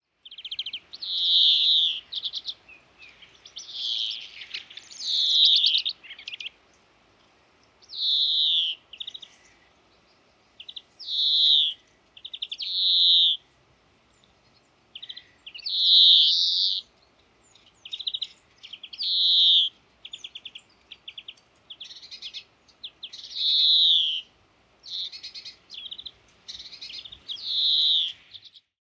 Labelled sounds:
European Greenfinch (Chloris chloris)
- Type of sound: call, song
- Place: Bådahällan, Umeå Municipality, Västerbotten County, Sweden
- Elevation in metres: 0
- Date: 2023-03-08 14:00